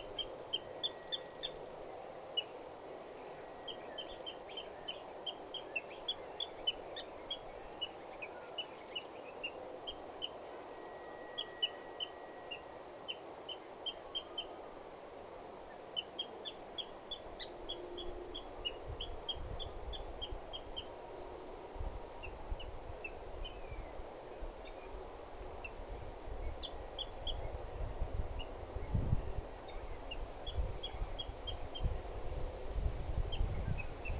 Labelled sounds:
Water Rail (Rallus aquaticus)
- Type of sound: call